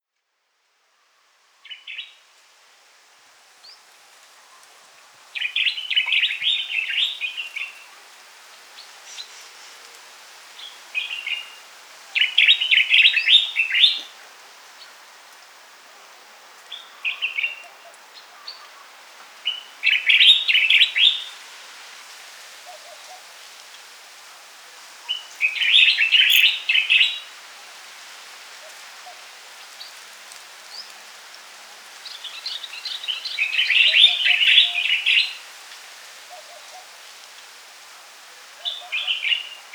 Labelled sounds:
Common Bulbul (Pycnonotus barbatus)
- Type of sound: song
- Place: Bissau, Bissau, Guinea-Bissau
- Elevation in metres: 30
- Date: 2020-01-14 08:22